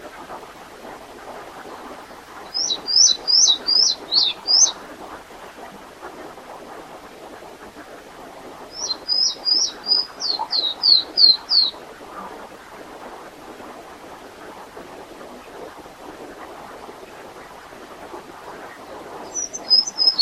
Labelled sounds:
Semicollared Flycatcher (Ficedula semitorquata)
- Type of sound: song